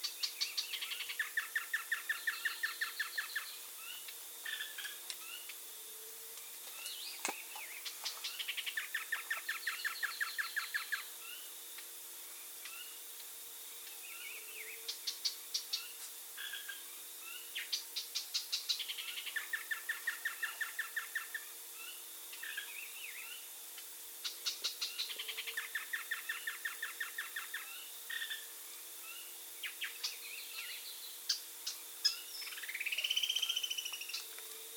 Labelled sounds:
Chattering Gnatwren (Ramphocaenus sticturus)